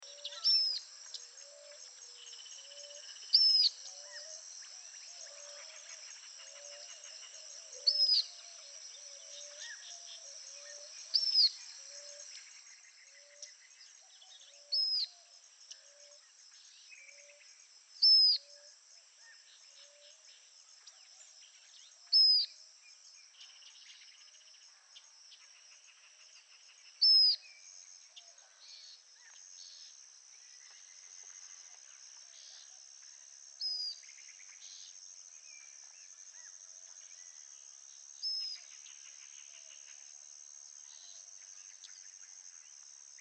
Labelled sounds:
Northern Beardless Tyrannulet (Camptostoma imberbe)
- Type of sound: begging call, subsong
- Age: juvenile
- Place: San Bernardino National Wildlife Refuge, Cochise County, Arizona, United States
- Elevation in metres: 1100
- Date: 2020-07-22 06:59
- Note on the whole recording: juvenile, well-fledged, foraging some on its own and seemingly independent; moved quite a ways during this recording, still giving what I took at the time to be begging calls, doubling them up a couple of times at the end in more song like pattern, the note shape somewhat the reverse of the note from a song, so is this subsong??; 2-3 m up on edges of mesquite thickets